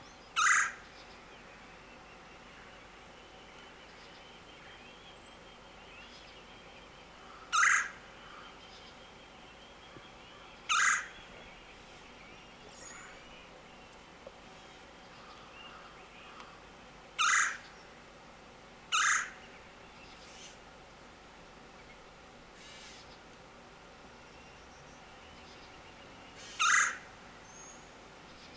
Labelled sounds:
Red-bellied Woodpecker (Melanerpes carolinus)
- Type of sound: call